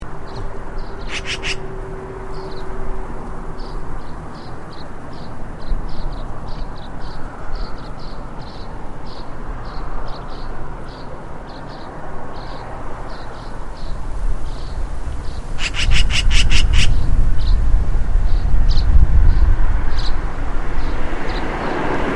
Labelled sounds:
Yellow-billed Magpie (Pica nuttalli)
- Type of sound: call
- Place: Pedrick & Hutchison, West Davis, Yolo Cty, California, United States
- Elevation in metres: 22
- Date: 2012-06-23 14:22